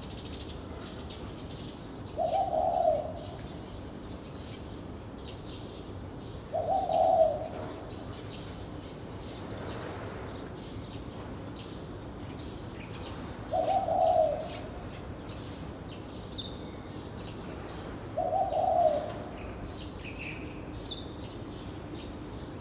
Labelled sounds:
Spotted Dove (Spilopelia chinensis)
- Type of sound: song